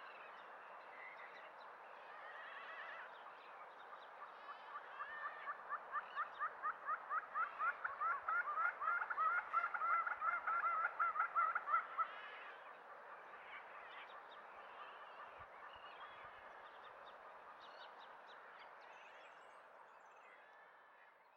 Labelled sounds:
Western Red-billed Hornbill (Tockus kempi)
- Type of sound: song